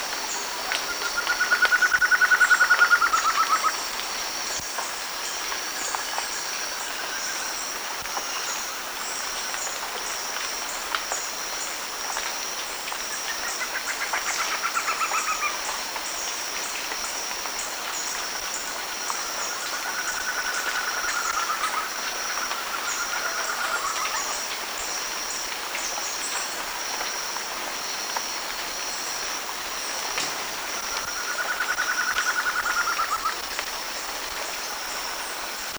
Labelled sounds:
Amazonian Antshrike (Thamnophilus amazonicus)
- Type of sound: song